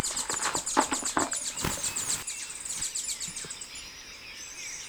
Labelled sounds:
Buff-bellied Tanager (Thlypopsis inornata)
- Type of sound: song
- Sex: female, male
- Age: adult
- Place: Cajamarca: Jaen-San Ignacio road, Peru
- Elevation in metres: 1300
- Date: 2022-11-18 06:30